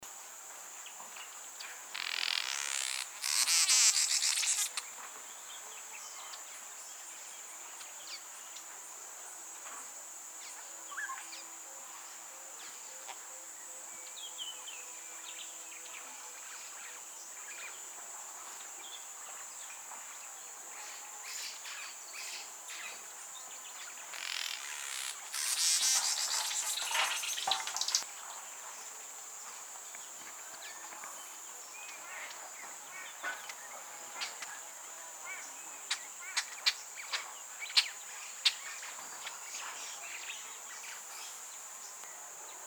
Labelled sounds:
Vitelline Masked Weaver (Ploceus vitellinus)
- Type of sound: call, song
- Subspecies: uluensis
- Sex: male
- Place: Ngulia Lodge, Tsavo West NP, Kenya
- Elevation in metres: 950
- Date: 2018-12-08 09:17